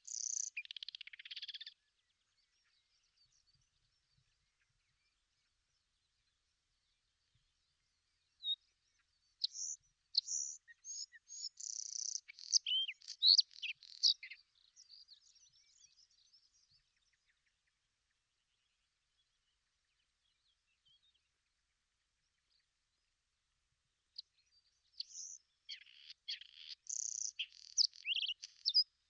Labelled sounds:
Bluethroat (Luscinia svecica)
- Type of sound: song